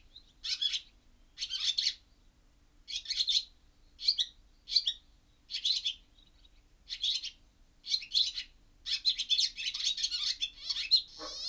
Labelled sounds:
Barn Swallow (Hirundo rustica)
- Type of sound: song